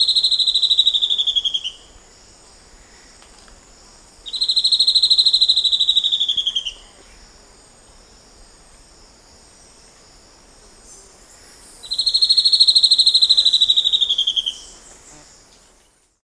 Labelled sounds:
Spot-winged Antbird (Myrmelastes leucostigma)
- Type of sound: song